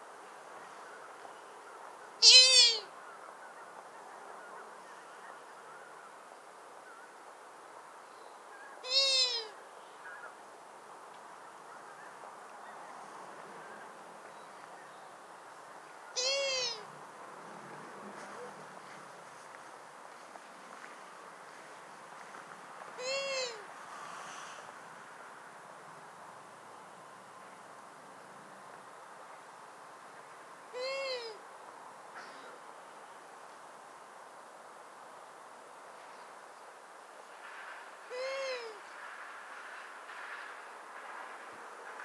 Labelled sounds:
Long-eared Owl (Asio otus)
- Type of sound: call